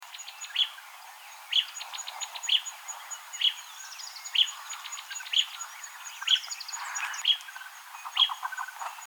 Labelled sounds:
Lesser Honeyguide (Indicator minor)
- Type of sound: song
- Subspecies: teitensis
- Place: Gwassi Hills (eastern foothills), Nyanza, Kenya
- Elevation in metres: 1300
- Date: 2017-03-26 09:50
- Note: Recorded mid series so missed the introductory note